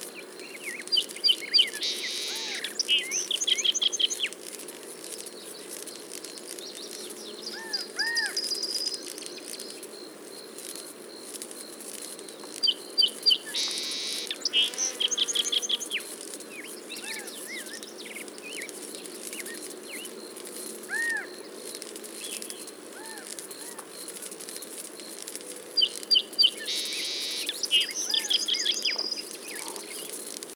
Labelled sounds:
Song Sparrow (Melospiza melodia)
- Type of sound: song